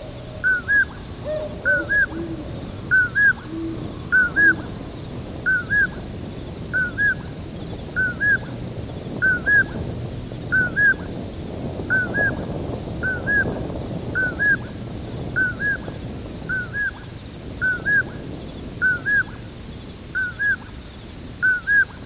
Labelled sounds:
Common Poorwill (Phalaenoptilus nuttallii)
- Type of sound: song